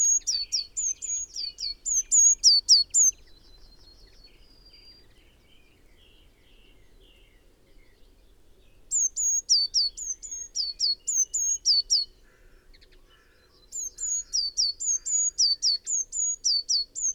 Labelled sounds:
Eurasian Blue Tit (Cyanistes caeruleus)
- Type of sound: call
- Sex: male
- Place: Ryedale District (near Helperthorpe), North Yorkshire, England, United Kingdom
- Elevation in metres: 80
- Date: 2014-04-27 06:02